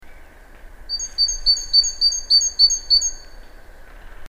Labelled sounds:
Great Tit (Parus major)
- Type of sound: song
- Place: Jeżyce, Poznań, Wielkopolskie Voivodeship, Poland
- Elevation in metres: 90
- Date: 2013-02-28 09:00